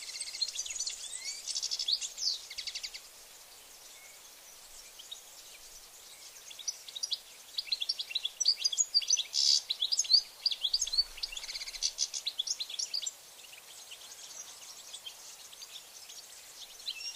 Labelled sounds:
European Goldfinch (Carduelis carduelis)